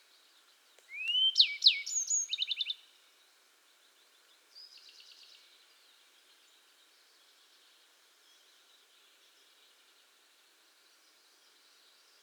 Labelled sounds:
Yellow-browed Bunting (Emberiza chrysophrys)
- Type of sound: song
- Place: Road to Teplie Ozera, Irkutsk Oblast, Russian Federation
- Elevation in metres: 480
- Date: 2019-06-21 05:00